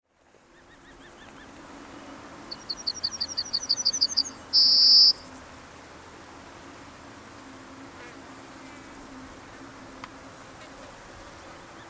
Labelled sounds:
Yellowhammer (Emberiza citrinella)
- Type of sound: song
- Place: Naturpark Stromberg-Heuchelberg, Baden-Württemberg, Germany
- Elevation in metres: 220
- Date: 2015-07-10
- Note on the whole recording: Dialect XlB. Perched on single tree surrounded by farmland. Windy, early evening